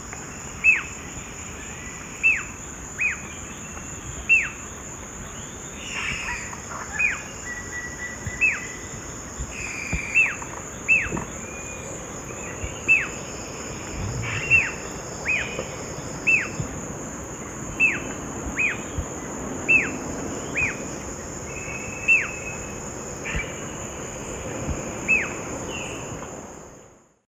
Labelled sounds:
Yellow-billed Jacamar (Galbula albirostris)
- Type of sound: call